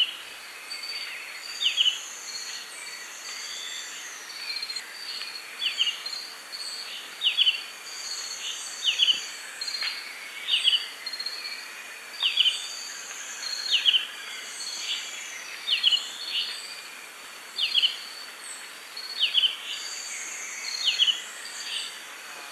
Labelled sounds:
Guianan Tyrannulet (Zimmerius acer)
- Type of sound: song